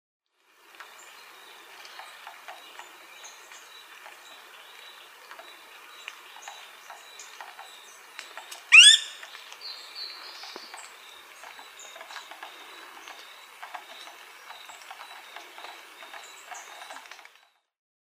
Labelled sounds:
Crimson-mantled Woodpecker (Colaptes rivolii)
- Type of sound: call
- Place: Reserva Forestal el Palmar - Casa, Corregimiento de Juntas, Ibagué, Tolima, Colombia
- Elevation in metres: 2100
- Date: 2017-06-14 11:54